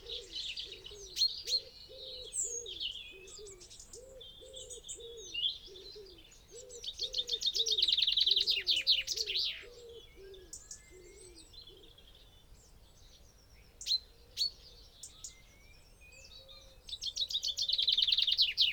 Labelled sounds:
Common Chaffinch (Fringilla coelebs)